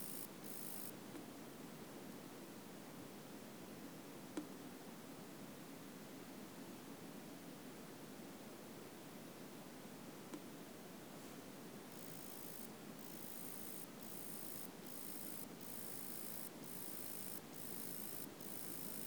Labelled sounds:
Anelytra fastigata
- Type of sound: calling song